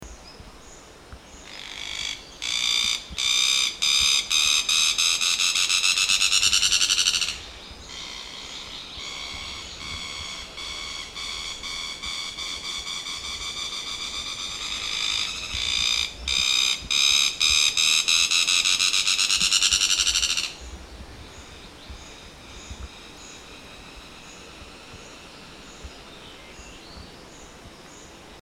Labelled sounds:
Fire-tufted Barbet (Psilopogon pyrolophus)
- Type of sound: song
- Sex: male
- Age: adult
- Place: Telecom loop. Fraser's Hill (Bukit Fraser), Pahang, Malaysia
- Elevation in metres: 1300
- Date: 2022-06-02 07:00